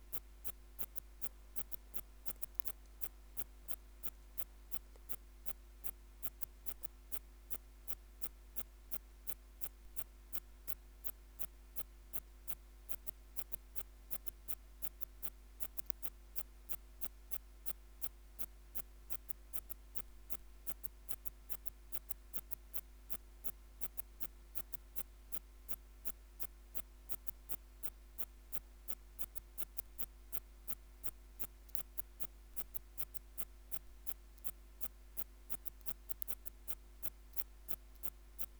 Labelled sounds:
Sickle-bearing Bush-cricket (Phaneroptera falcata)